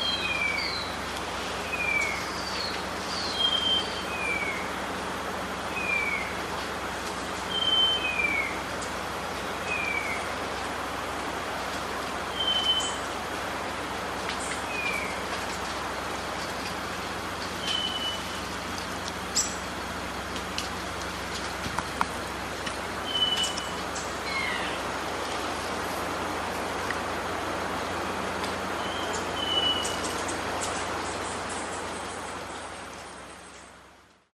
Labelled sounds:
Southern Nightingale-Wren (Microcerculus marginatus)
- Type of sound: song